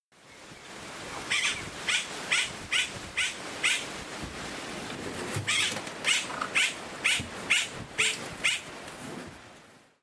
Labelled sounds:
Yellow-rumped Cacique (Cacicus cela)
- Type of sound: call
- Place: Los Llanos, Apure, Venezuela
- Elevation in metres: 90
- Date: 1999-06-15 00:00